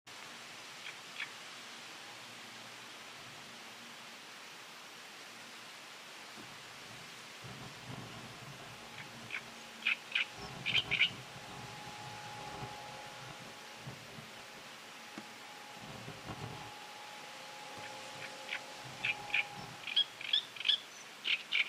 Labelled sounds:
Great Reed Warbler (Acrocephalus arundinaceus)
- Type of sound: song
- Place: brazo del este, sevilla, andalucía, Spain
- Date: 2015-05-12